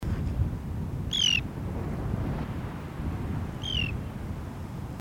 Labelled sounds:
Arctic Tern (Sterna paradisaea)
- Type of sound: flight call
- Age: adult
- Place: Jones Beach State Park, Long Island, New York, United States
- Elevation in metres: 0
- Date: 2014-08-07 14:30
- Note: habitat: dunes near shore line